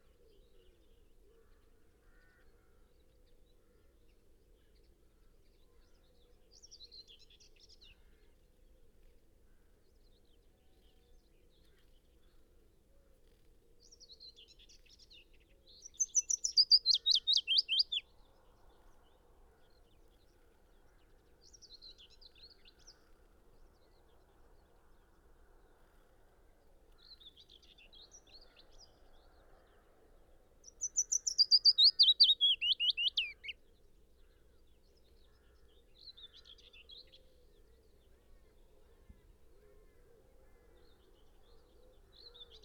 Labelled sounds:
Willow Warbler (Phylloscopus trochilus)
- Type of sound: song